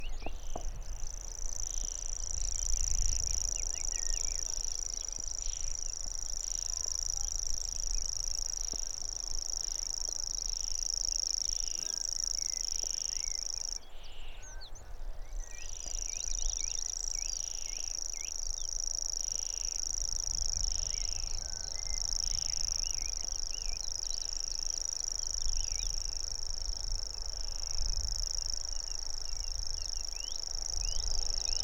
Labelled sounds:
Common Grasshopper Warbler (Locustella naevia)
- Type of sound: song
- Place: Kilmichael Point, Ireland
- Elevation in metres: 10
- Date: 2021-05-26 09:00